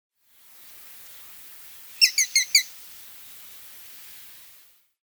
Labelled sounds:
Sharp-shinned Hawk (Accipiter striatus)
- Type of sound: flight call
- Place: Bird and Butterfly Garden, Tijuana River Valley Regional Park, San Diego Co, California, United States
- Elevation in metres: 10
- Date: 2022-03-24 08:16
- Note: it called once as it took flight